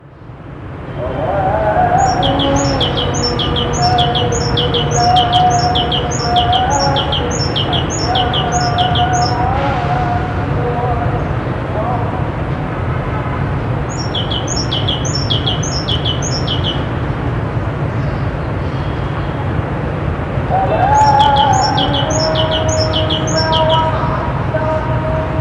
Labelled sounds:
Great Tit (Parus major)
- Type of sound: song
- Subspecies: karelini
- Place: City Park (near Tehran), Tehran, Tehran Province, Iran
- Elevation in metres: 1200
- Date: 2019-05-01 13:30